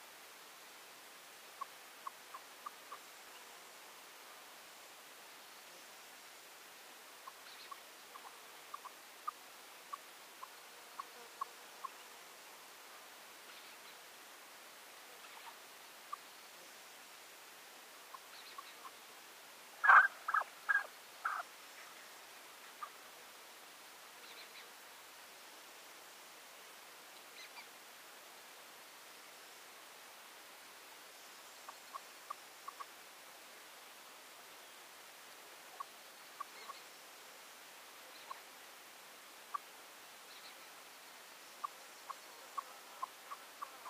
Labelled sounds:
Red-legged Partridge (Alectoris rufa)
- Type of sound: call